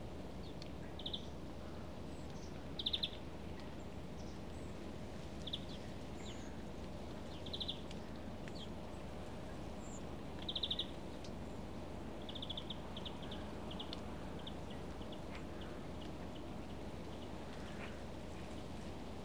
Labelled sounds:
European Greenfinch (Chloris chloris)
- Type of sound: call, flight call
- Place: Knockabbey, Louth, County Louth, Ireland
- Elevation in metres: 40
- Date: 2022-11-24 07:00